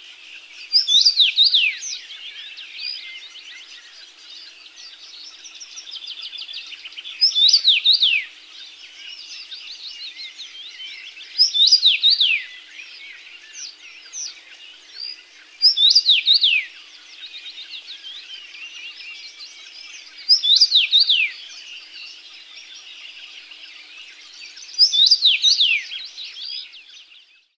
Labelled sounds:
Common Rosefinch (Carpodacus erythrinus)
- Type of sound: song